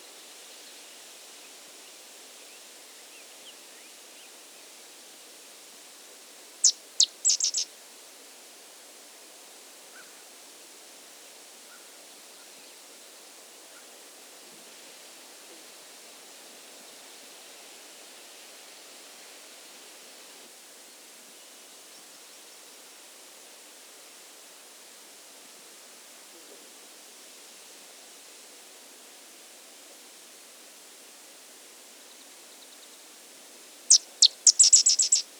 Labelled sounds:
Sedge Wren (Cistothorus stellaris)
- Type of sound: song